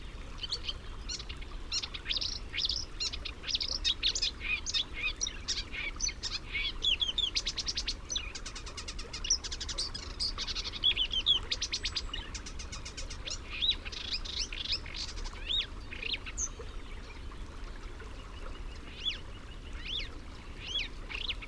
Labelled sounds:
Marsh Warbler (Acrocephalus palustris)
- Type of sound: imitation, song
- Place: Villaverla, Province of Vicenza, Veneto, Italy
- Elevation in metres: 50
- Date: 1999-06-24 09:00